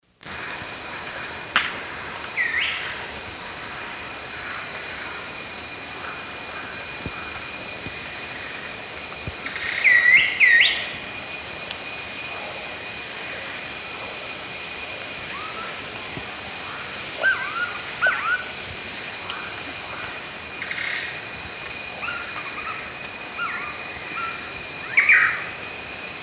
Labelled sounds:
Blue-backed Manakin (Chiroxiphia pareola)
- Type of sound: song
- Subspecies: napensis
- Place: Orellana: s-bank Río Napo: between Añangu and Laguna Añangu, Ecuador
- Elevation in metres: 230
- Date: 1996-01-27 09:45